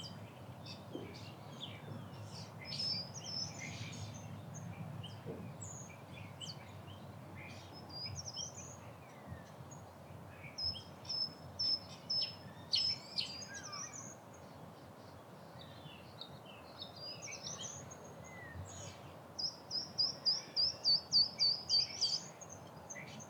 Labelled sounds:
Short-toed Treecreeper (Certhia brachydactyla)